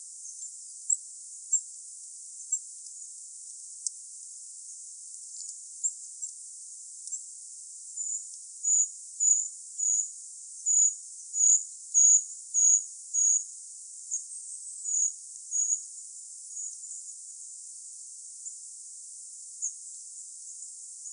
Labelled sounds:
Eurasian Treecreeper (Certhia familiaris)
- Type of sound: call